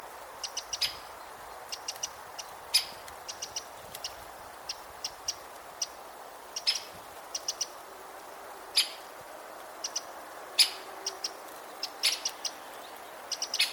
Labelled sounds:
Great Spotted Woodpecker (Dendrocopos major)
- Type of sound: call
- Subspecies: pinetorum
- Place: Kuligow, Mazowieckie region, Poland
- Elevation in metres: 60
- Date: 2010-04-25
- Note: calls, in turn with calls of the Eurasian Wren